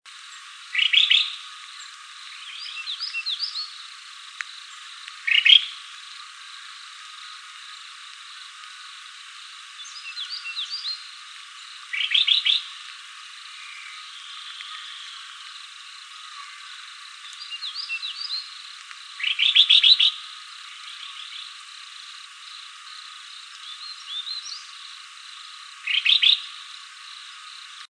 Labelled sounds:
Crested Finchbill (Spizixos canifrons)
- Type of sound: song
- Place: Kanpetlet, Mindat, Chin State, Myanmar
- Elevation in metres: 1800
- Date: 2018-04-01 16:00